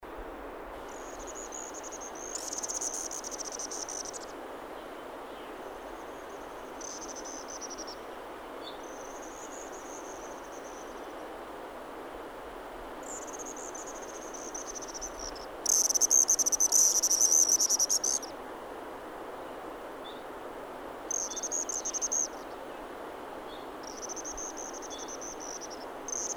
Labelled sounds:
Andean Swift (Aeronautes andecolus)
- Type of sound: call
- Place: Catapalla. Cañete Valley., Peru
- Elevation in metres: 600
- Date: 2012-03-24